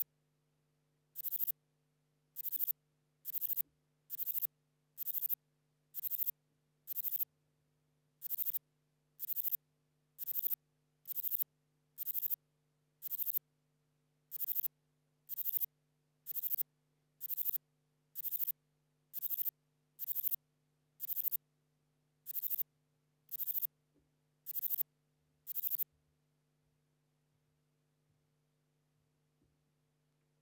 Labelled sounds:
Platycleis intermedia
- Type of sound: calling song